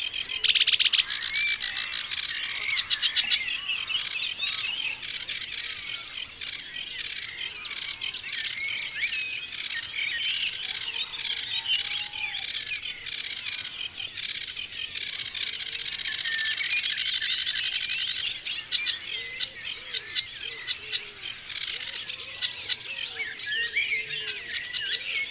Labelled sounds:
Sedge Warbler (Acrocephalus schoenobaenus)